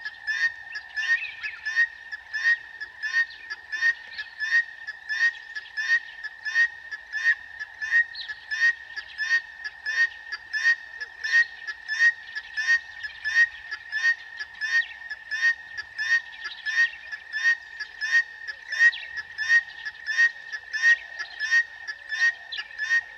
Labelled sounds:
Helmeted Guineafowl (Numida meleagris)
- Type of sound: song